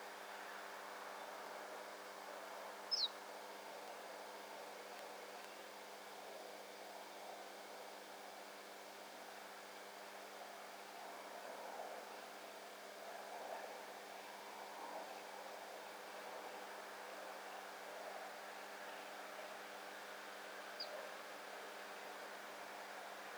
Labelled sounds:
Ortolan Bunting (Emberiza hortulana)
- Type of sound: flight call, nocturnal flight call
- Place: Aljarafe (near Sanlúcar la Mayor), Sevilla, Andalucía, Spain
- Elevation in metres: 140
- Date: 2023-09-19 00:05